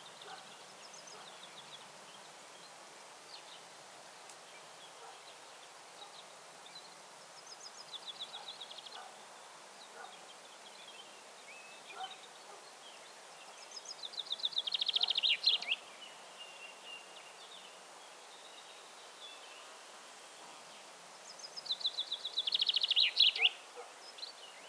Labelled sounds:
Common Chaffinch (Fringilla coelebs)
- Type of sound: song